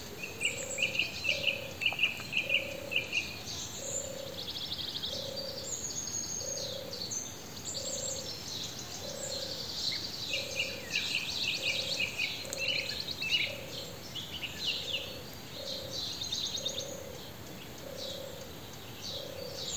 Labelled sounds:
Song Thrush (Turdus philomelos)
- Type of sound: song